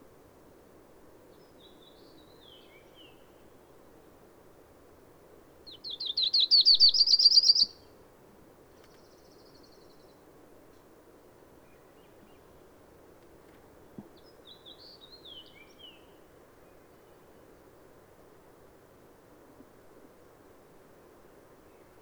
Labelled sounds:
Myrtle Warbler (Setophaga coronata)
- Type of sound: song